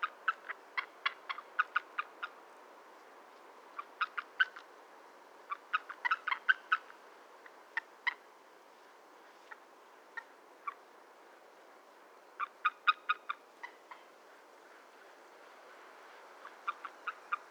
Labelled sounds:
White-tailed Eagle (Haliaeetus albicilla)
- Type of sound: alarm call